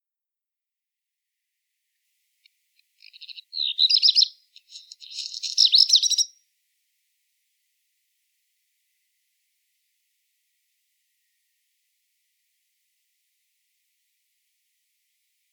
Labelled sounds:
Black Redstart (Phoenicurus ochruros)
- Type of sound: song
- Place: Neuve-Église, Bas-Rhin, Alsace, France
- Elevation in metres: 320
- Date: 2015-04-09 05:32